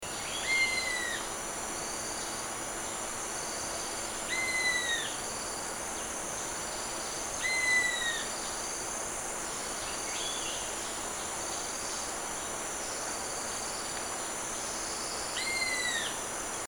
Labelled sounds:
Black-and-yellow Broadbill (Eurylaimus ochromalus)
- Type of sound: call
- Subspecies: ochromalus
- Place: Perak; Bukit Kinta, Sungai Pacat, Malaysia
- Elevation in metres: 150
- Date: 2009-11-24 08:00
- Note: degraded forest. I assume these are contact calls - they are frequently heard in Malaysian lowland and hill forests